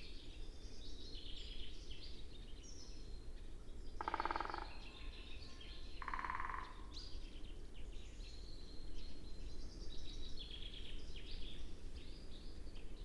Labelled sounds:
Great Spotted Woodpecker (Dendrocopos major)
- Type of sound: drumming